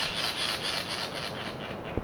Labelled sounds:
White Tern (Gygis alba)
- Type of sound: call
- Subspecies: candida
- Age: adult
- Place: La Passe, La Digue, Seychelles
- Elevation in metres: 10
- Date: 2022-02-20 14:00